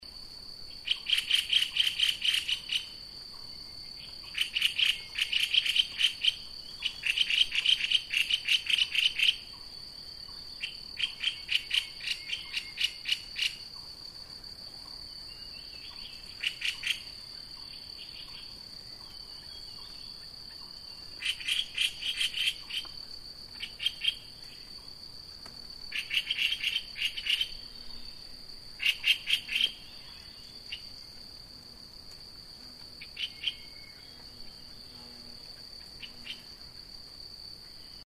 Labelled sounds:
Taiwan Scimitar Babbler (Pomatorhinus musicus)
- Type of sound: alarm call
- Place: Qimei, Ruisui Township, Hualien County, Taiwan
- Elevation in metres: 150
- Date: 2012-03-30 06:28